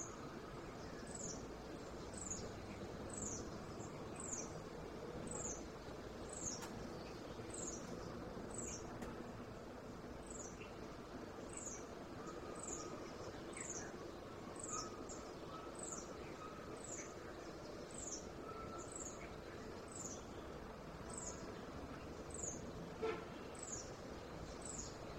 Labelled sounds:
Pale-billed Flowerpecker (Dicaeum erythrorhynchos)
- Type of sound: call